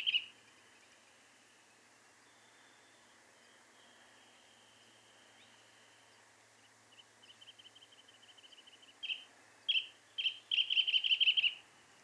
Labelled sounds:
Wrentit (Chamaea fasciata)
- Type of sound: song